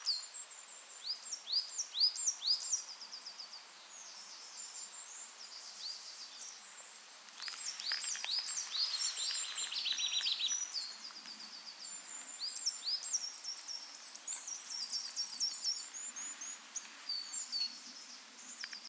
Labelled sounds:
Coal Tit (Periparus ater)
- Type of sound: song